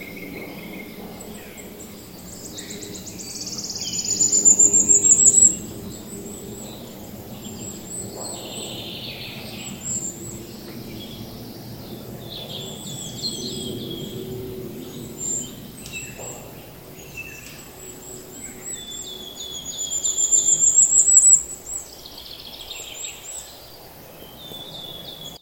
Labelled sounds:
Common Firecrest (Regulus ignicapilla)